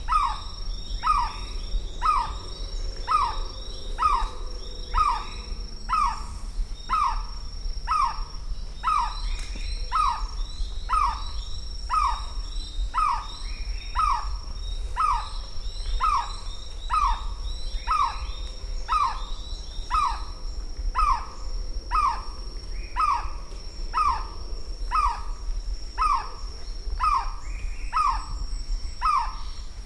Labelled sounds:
Glittering Kingfisher (Caridonax fulgidus)
- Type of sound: song